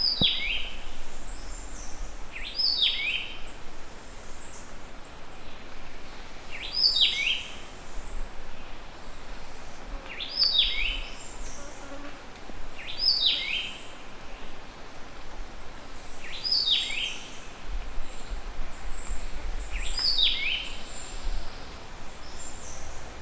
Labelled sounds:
Puerto Rican Vireo (Vireo latimeri)
- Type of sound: song